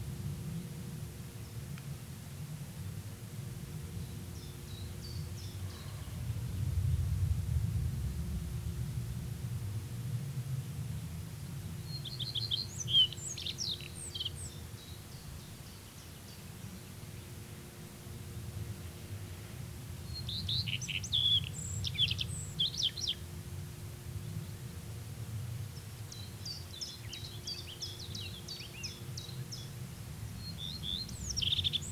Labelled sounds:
Common Redstart (Phoenicurus phoenicurus)
- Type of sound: song